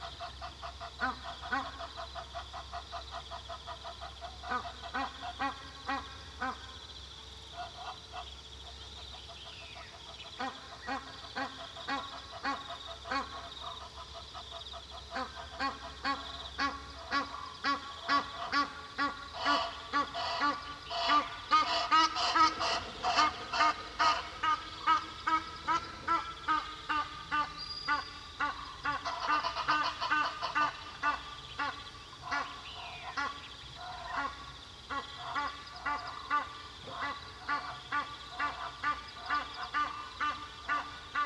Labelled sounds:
Egyptian Goose (Alopochen aegyptiaca)
- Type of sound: call